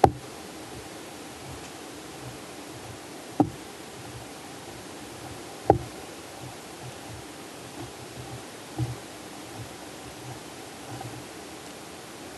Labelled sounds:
Black Woodpecker (Dryocopus martius)
- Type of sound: drumming